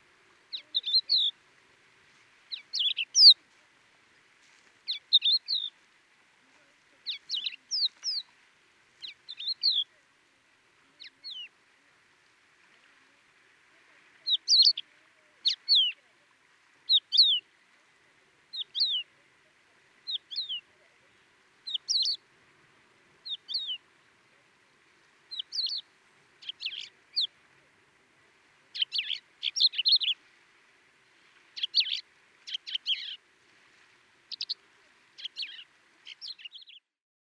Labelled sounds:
Blanford's Lark (Calandrella blanfordi)